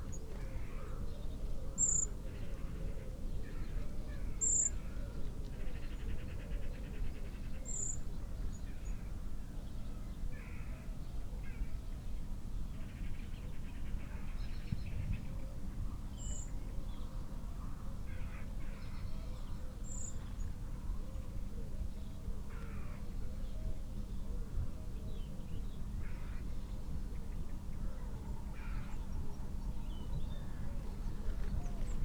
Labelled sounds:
Eurasian Treecreeper (Certhia familiaris)
- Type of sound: call
- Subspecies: britannica
- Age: adult
- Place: Ryedale District (near Helperthorpe), North Yorkshire, England, United Kingdom
- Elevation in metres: 80
- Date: 2023-01-22 08:04
- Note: Treecreeper call ... from unattended time edited extended recording ... background noise